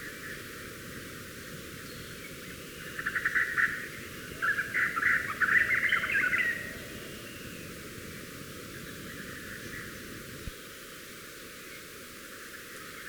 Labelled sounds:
Little Greenbul (Eurillas virens)